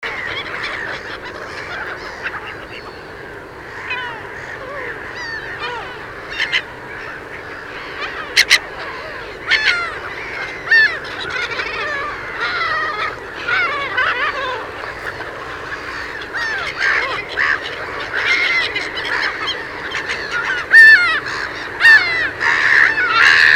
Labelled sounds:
Lesser Black-backed Gull (Larus fuscus)
- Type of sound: flight call
- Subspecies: fuscus
- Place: Warszawa (near Warsaw), Warszawa, Masovian Voivodeship, Poland
- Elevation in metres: 80
- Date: 2013-04-03 11:30
- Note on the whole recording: Some from 36 birds (2 birds looks like L.f. intrermedius) calling in dispute for food. Unusual situation because of long winter and bad weather bird instead flying high above, landed to rest